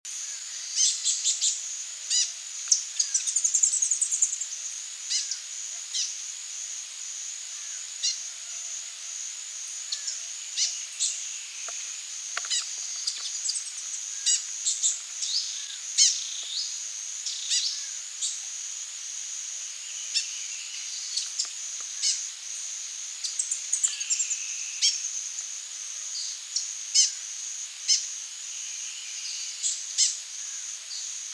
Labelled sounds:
Guira Tanager (Hemithraupis guira)
- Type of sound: song
- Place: P.E. Mata dos Godoy (Faz. do Carmelino), Londrina, PR, Brazil
- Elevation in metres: 510
- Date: 2008-04-09